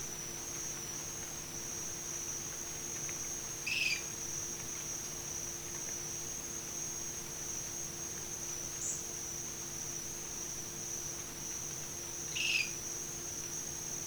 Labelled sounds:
Cinnamon-breasted Tody-Tyrant (Hemitriccus cinnamomeipectus)
- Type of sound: song